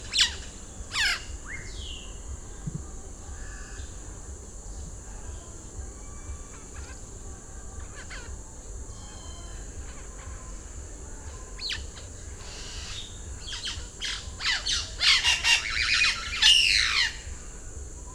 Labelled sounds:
White-fronted Amazon (Amazona albifrons)
- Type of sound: call
- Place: Mapastepec, Chiapas, Mexico
- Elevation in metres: 20
- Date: 2018-12-20 09:30